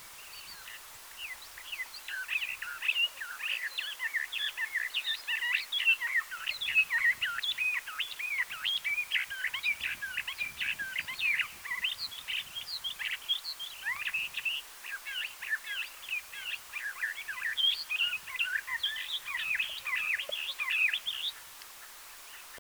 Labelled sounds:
Bendire's Thrasher (Toxostoma bendirei)
- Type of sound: call